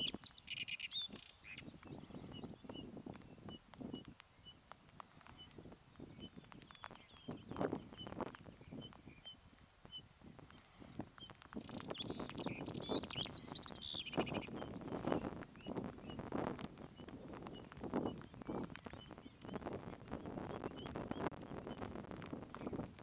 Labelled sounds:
White-throated Robin (Irania gutturalis)
- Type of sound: song